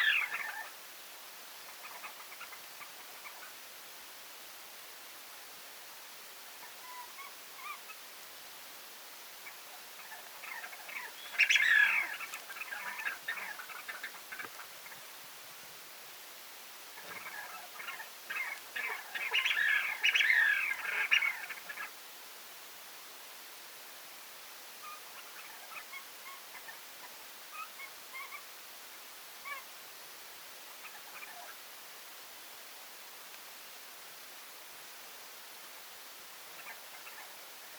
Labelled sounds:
Chiloe Wigeon (Mareca sibilatrix)
- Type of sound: song